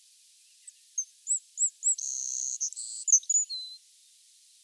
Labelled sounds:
Savannah Sparrow (Passerculus sandwichensis)
- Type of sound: song
- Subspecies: atratus
- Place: Paredones, Ahome, Sinaloa, Mexico
- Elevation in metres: 0
- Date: 2020-03-15 08:30